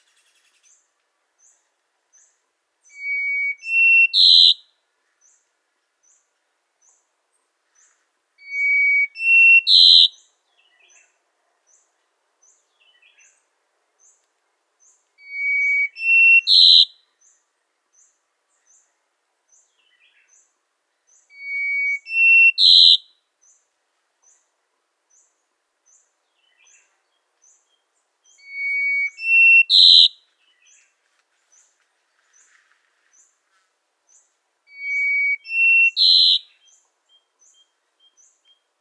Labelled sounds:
Chestnut-breasted Wren (Cyphorhinus thoracicus)
- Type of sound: song